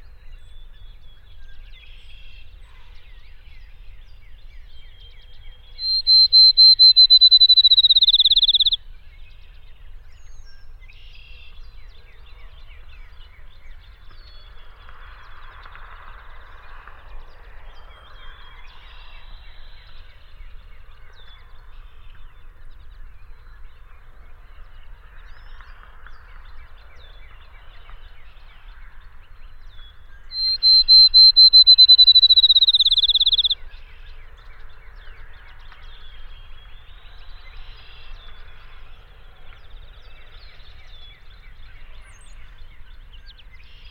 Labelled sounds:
Field Sparrow (Spizella pusilla)
- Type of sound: song